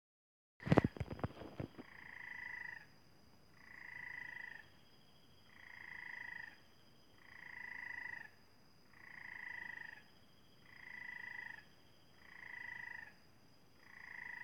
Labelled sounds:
Stiles's Tapaculo (Scytalopus stilesi)
- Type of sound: song
- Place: RNA Arrierito Antioqueño, Anorí, Antioquia, Colombia
- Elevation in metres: 1800
- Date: 2016-09-28 09:00